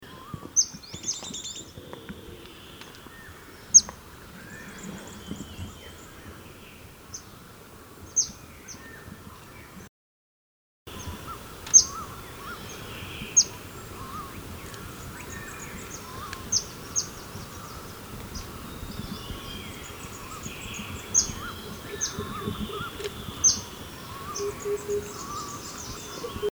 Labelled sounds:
Yellow-bellied Fantail (Chelidorhynx hypoxanthus)
- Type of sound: call
- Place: Lama Camp, near Eaglenest WLS, Arunachal Pradesh, India
- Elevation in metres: 2400
- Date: 2019-04-22 06:30